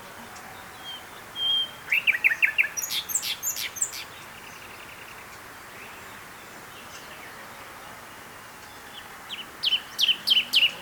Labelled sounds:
Common Nightingale (Luscinia megarhynchos)